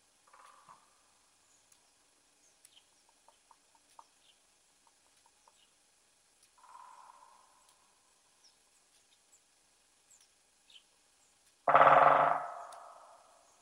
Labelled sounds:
Great Spotted Woodpecker (Dendrocopos major)